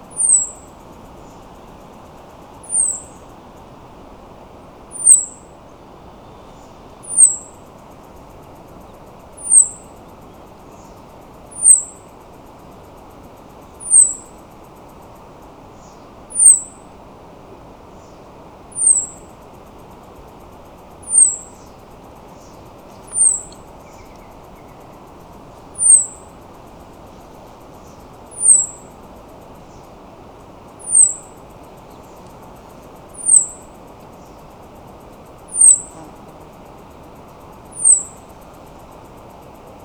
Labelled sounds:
Cirl Bunting (Emberiza cirlus)
- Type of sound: alarm call